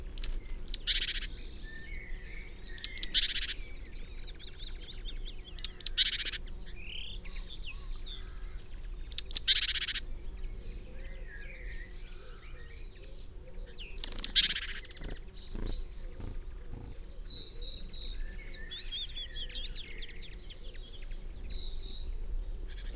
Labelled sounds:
Great Tit (Parus major)
- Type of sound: call
- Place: Ryedale District (near West Lutton), North Yorkshire, England, United Kingdom
- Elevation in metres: 100
- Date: 2011-04-15 16:58